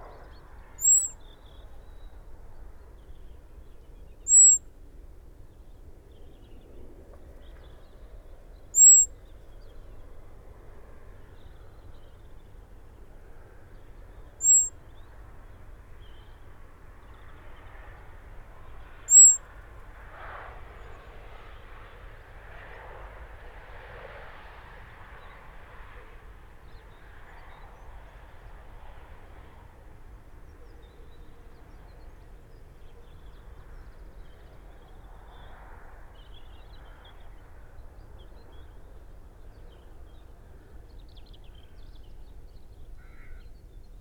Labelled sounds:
Common Blackbird (Turdus merula)
- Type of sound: call